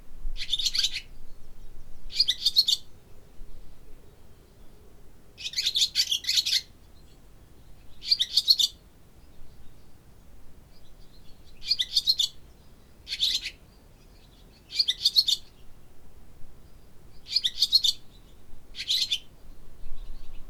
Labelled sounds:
Barn Swallow (Hirundo rustica)
- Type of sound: call